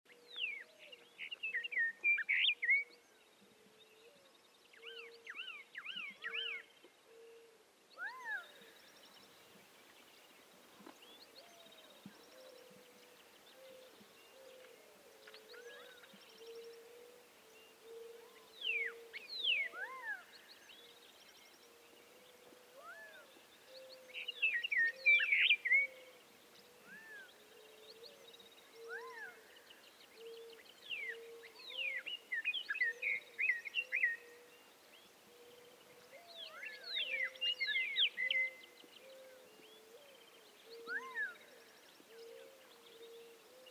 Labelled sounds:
Scott's Oriole (Icterus parisorum)
- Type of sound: dawn song
- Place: State Line Road, Hidalgo County, New Mexico, United States
- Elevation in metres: 1200
- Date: 2015-05-27 04:37
- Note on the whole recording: 1st recording of this bird on this date (and perhaps an individual recorded on other dates); interval shortened at 2:45